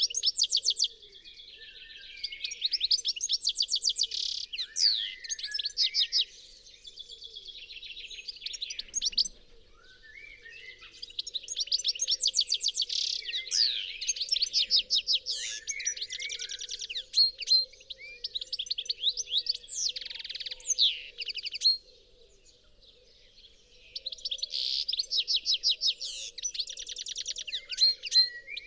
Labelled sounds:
European Goldfinch (Carduelis carduelis)
- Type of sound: song